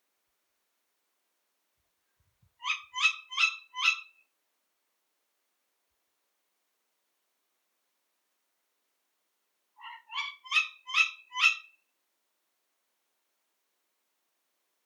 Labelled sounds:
Tawny Owl (Strix aluco)
- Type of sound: call